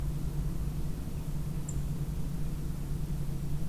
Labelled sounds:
Song Thrush (Turdus philomelos)
- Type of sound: call, flight call, nocturnal flight call
- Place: Münster, Münster, Nordrhein-Westfalen, Germany
- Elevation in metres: 60
- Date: 2019-09-09 01:00